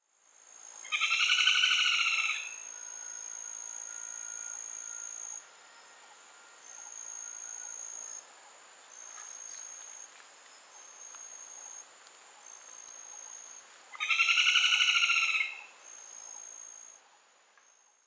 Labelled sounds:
Rufous Woodpecker (Micropternus brachyurus)
- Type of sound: call
- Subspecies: annamensis
- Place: Phou Phamarn Rock View Point, Phou Hin Poun NPA, Khammouane, Laos
- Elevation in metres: 480
- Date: 2022-02-28 18:00
- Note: Not seen, and initially ID'd as Greater Yellownape based on sighting the following day; corrected by P. Holt